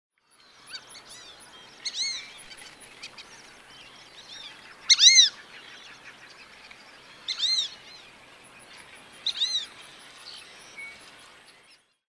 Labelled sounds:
Fulvous Whistling Duck (Dendrocygna bicolor)
- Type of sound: flight call
- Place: Lake Apopka Wildlife Drive, Orange County, Florida, United States
- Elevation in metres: 20
- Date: 2018-05-13 13:02
- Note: one flew over